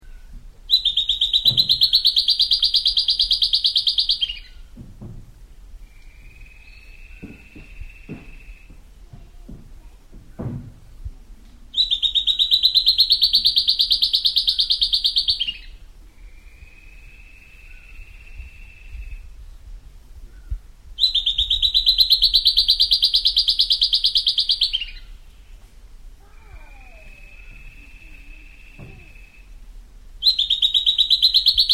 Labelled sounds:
Silvered Antbird (Sclateria naevia)
- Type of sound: song
- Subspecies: argentata
- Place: Andrew's Camp, Noel Kempff Mercado NP, Santa Cruz, Bolivia
- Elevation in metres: 200
- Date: 1993-04-09 11:00
- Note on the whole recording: After some playback